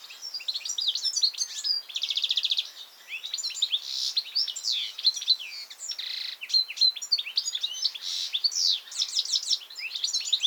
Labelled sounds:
European Goldfinch (Carduelis carduelis)
- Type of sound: song